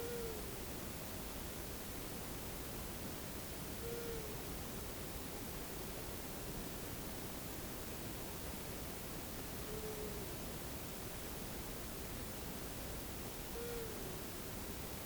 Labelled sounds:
Long-eared Owl (Asio otus)